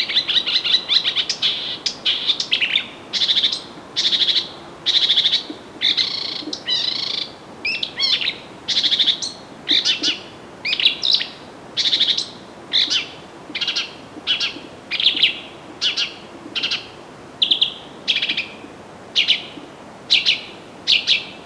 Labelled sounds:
Marsh Warbler (Acrocephalus palustris)
- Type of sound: song